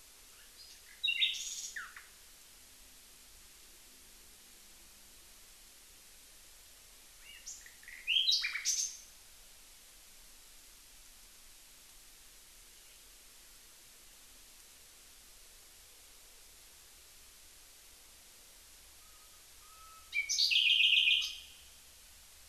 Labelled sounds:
Common Nightingale (Luscinia megarhynchos)
- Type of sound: song